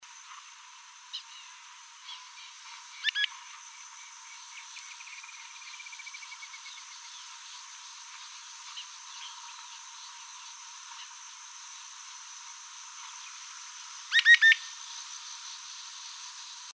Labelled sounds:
Pied Plover (Hoploxypterus cayanus)
- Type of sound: call
- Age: adult
- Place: Playón Rio Orteguaza - Vereda Canelos, Colombia
- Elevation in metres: 240
- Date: 2021-12-29 15:00